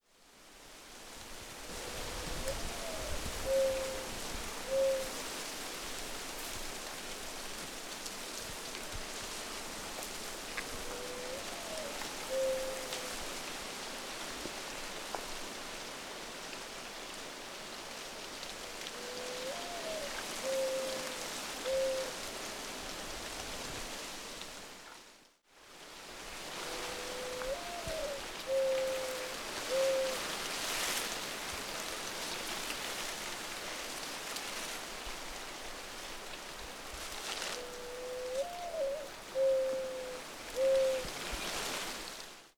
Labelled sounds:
Mourning Dove (Zenaida macroura)
- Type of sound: call
- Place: North Eleuthera, Bahamas
- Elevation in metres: 0
- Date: 2010-04-04 12:00